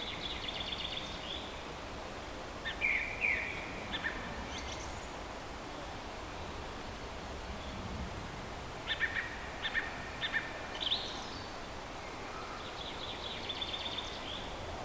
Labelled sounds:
Song Thrush (Turdus philomelos)
- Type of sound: song